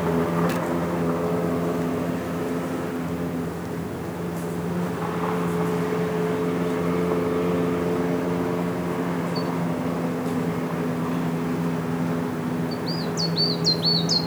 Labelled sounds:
Coal Tit (Periparus ater)
- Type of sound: song